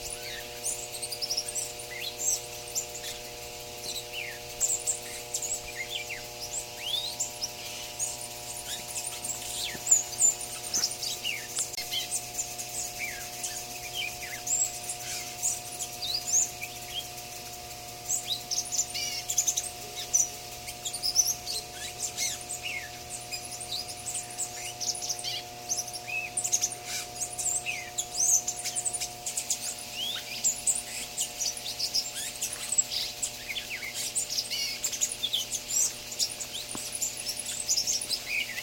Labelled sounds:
Orange-bellied Euphonia (Euphonia xanthogaster)
- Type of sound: song
- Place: Inspección de Mambita, Ubalá, Cundinamarca, Colombia
- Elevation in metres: 1100
- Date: 2015-10-17 15:30
- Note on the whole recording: Gran variabilidad en el repertorio vocal, parece imitar, en un volumen mas tenue, a algunas especies de Turdus, Cyclarhis y otros. En la grabación se puede observar con mas claridad luego del minuto 2. Cerca a planta eléctrica